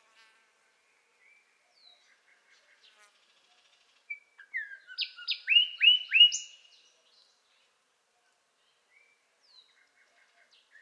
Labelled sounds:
Sinaloa Wren (Thryophilus sinaloa)